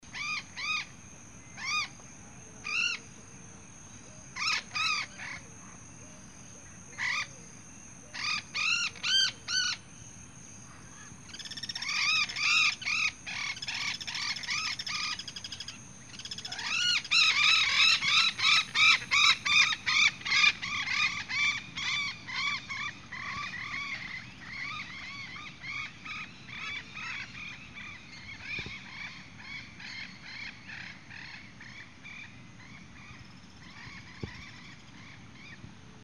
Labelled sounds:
Red-bellied Macaw (Orthopsittaca manilatus)
- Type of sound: call, flight call
- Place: Santa Vitória, MG, Brazil
- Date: 2009-12-29 09:40